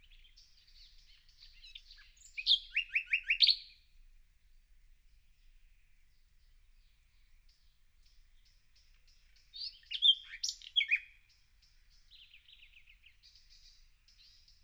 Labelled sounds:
Common Nightingale (Luscinia megarhynchos)
- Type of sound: song
- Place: Saint-Vigor-d'Ymonville, Seine-Maritime, Normandie, France
- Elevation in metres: 0
- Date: 2020-06-02 02:17
- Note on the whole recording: Tascam DR05 - Dodotronic AOL parabole